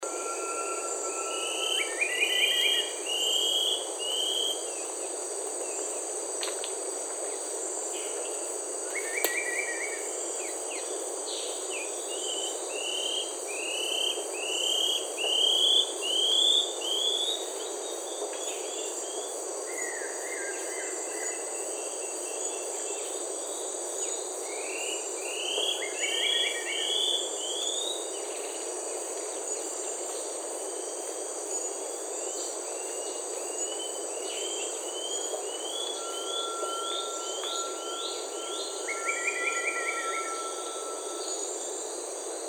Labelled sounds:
Xingu Scale-backed Antbird (Willisornis vidua)
- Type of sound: song
- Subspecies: nigrigula
- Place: Pousada Rio Azul, PA, Brazil
- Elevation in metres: 220
- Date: 2007-08-02 17:25